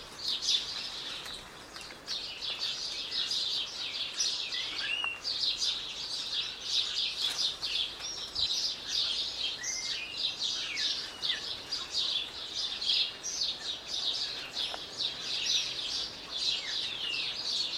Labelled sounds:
House Sparrow (Passer domesticus)